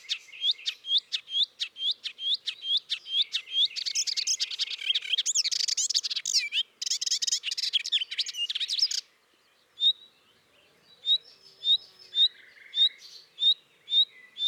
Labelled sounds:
Melodious Warbler (Hippolais polyglotta)
- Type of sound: song